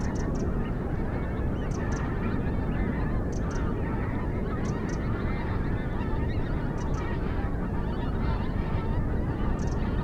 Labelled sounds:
Pink-footed Goose (Anser brachyrhynchus)